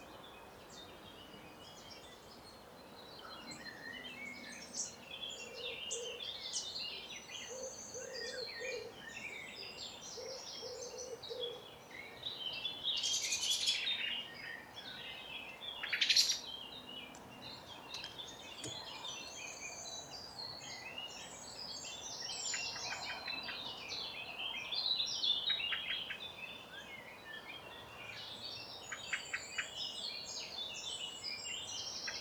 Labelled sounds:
Common Wood Pigeon (Columba palumbus)
- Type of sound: song